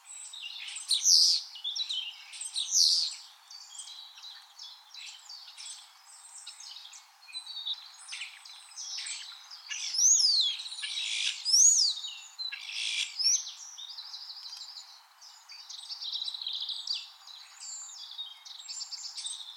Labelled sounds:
Common Starling (Sturnus vulgaris)